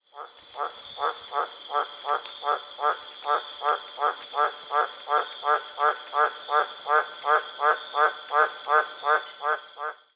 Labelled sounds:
Green Tree Frog (Ranoidea caerulea)
- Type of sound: advertisement call
- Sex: male
- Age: adult
- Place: Cow Bay, Douglas Shire, Queensland, Australia
- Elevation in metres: 20
- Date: 2015-01-03 21:09